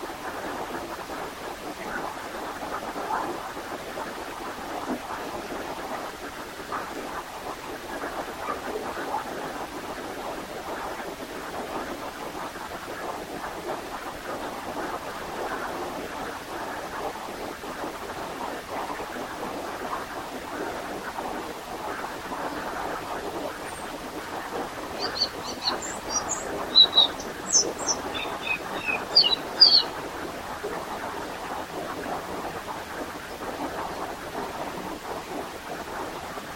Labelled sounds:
Semicollared Flycatcher (Ficedula semitorquata)